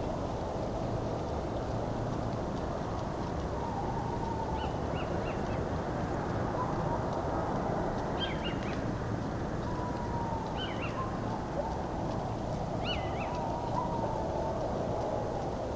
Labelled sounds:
Long-tailed Jaeger (Stercorarius longicaudus)
- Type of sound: nocturnal flight call
- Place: Mouroux, Seine-et-Marne, Île-de-France, France
- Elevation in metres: 140
- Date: 2022-11-05 02:00
- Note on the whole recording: Incredible !! Very rare in the area